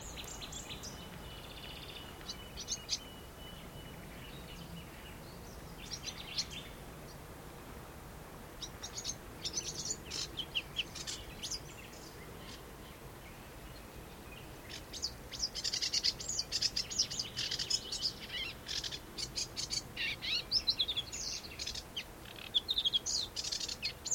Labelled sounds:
Sedge Warbler (Acrocephalus schoenobaenus)
- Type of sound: song
- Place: Oasi Lancone di Gussola, Cremona, Italy
- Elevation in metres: 20
- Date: 2010-04-22 08:00